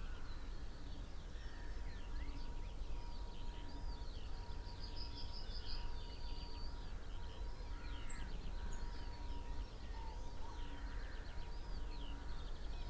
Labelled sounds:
Carrion Crow (Corvus corone)